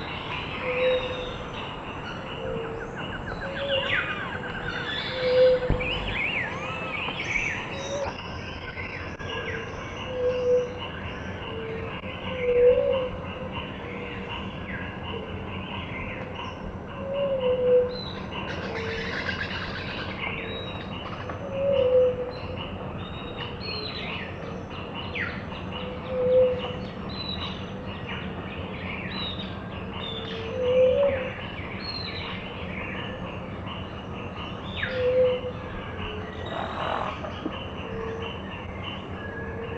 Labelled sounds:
Grey-fronted Dove (Leptotila rufaxilla)
- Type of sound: song